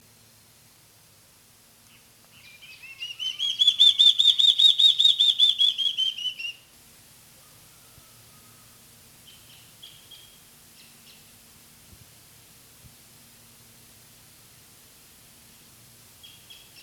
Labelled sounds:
Large-tailed Antshrike (Mackenziaena leachii)
- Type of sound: song
- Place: Intervales National Park, Sao Paulo, Brazil
- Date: 2004-08-07 09:00
- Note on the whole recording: ID certainty 100%. (Archiv. tape 332 side B track 28 seq. A)